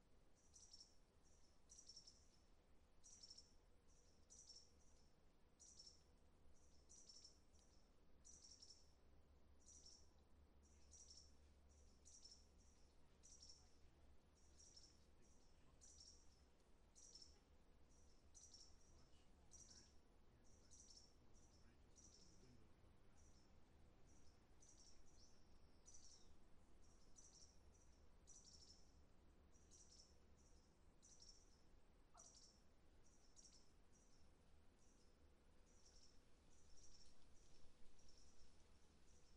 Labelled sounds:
Lesser Violetear (Colibri cyanotus)